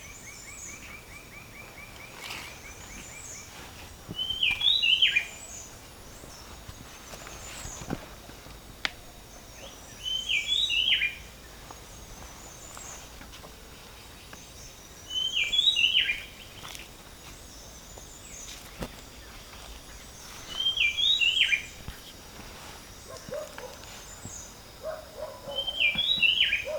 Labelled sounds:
Speckle-breasted Wren (Pheugopedius sclateri)
- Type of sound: song